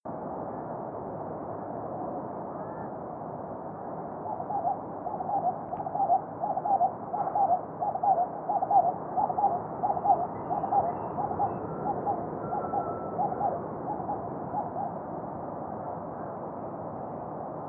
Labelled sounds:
Vinaceous Dove (Streptopelia vinacea)
- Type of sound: song
- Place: Serrekunda, Kanifing Municipal Council, West Coast Region, Gambia
- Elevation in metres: 10
- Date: 2018-10-18 08:05
- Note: close to the sea, so the noise of the surf is present